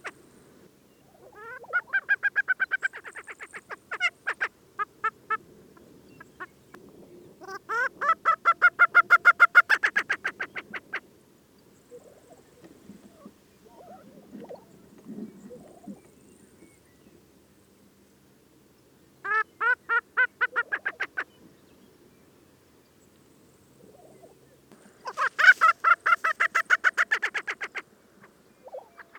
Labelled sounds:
Lesser Prairie Chicken (Tympanuchus pallidicinctus)
- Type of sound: lekking
- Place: Prowers County, Colorado, United States
- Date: 2009-05-07 05:30
- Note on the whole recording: long cut of mostly cackling calls, some booming in the middle